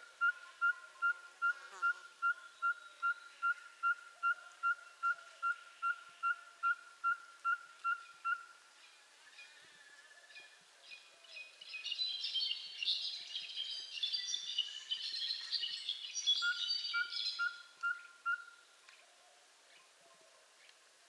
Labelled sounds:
Colima Pygmy Owl (Glaucidium palmarum)
- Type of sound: song